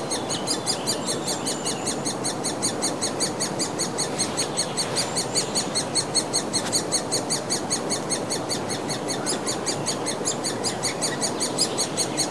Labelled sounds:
Great Spotted Woodpecker (Dendrocopos major)
- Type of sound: begging call